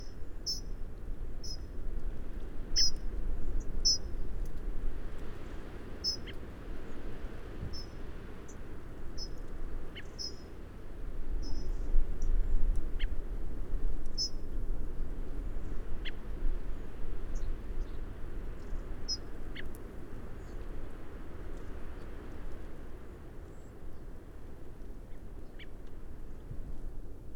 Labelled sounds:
Dunnock (Prunella modularis)
- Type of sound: call
- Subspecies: modularis
- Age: adult
- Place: Ryedale District, (near West Lutton), North Yorkshire, England, United Kingdom
- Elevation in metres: 90
- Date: 2020-01-26 08:42
- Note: Dunnock call ... parabolic ... not filtered ... background noise